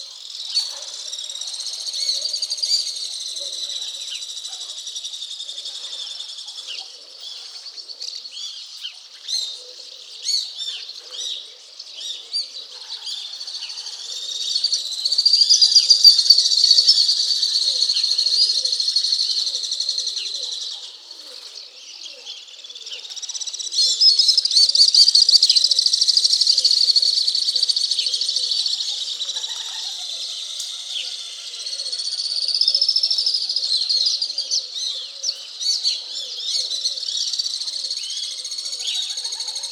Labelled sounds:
Alpine Swift (Tachymarptis melba)